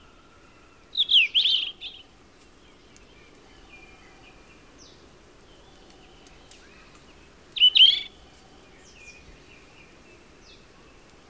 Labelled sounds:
Yellow-rumped Flycatcher (Ficedula zanthopygia)
- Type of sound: song
- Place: Dailing, Yichun Shi, Heilongjiang Sheng, China